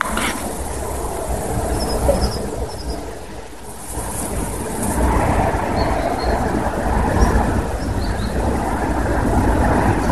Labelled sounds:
Dunnock (Prunella modularis)
- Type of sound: flight call
- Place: Gmina Dębica (near Dębica), dębicki, Województwo podkarpackie, Poland
- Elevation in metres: 240
- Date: 2017-10-18 07:45